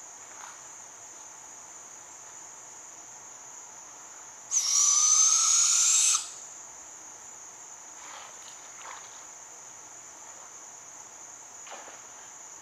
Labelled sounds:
Barred Owl (Strix varia)
- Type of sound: begging call